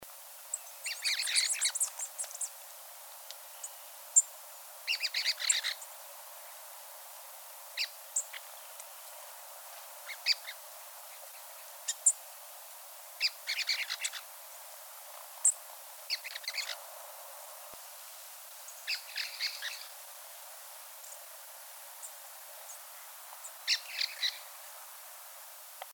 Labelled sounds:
Greater Wagtail-Tyrant (Stigmatura budytoides)
- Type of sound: call
- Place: Agua Blanca, Santa Cruz, Bolivia
- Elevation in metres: 500
- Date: 2001-09-25 08:30